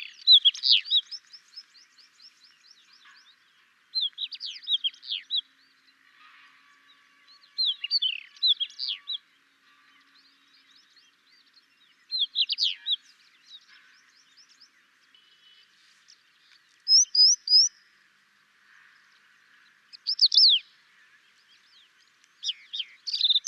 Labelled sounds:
Sykes's Lark (Galerida deva)
- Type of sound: song